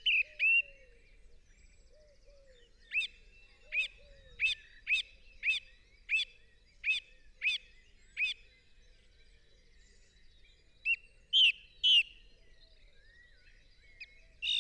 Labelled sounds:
Song Thrush (Turdus philomelos)
- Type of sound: song